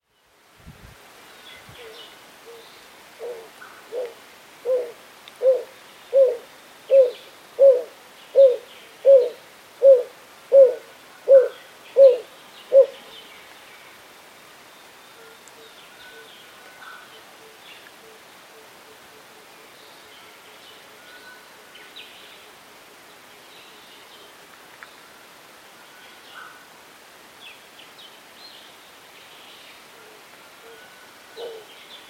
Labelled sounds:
Narina Trogon (Apaloderma narina)
- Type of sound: song
- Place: Ndlambe Local Municipality (near Kenton on Sea), Western District, Eastern Cape, South Africa
- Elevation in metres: 0
- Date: 2021-11-03 09:33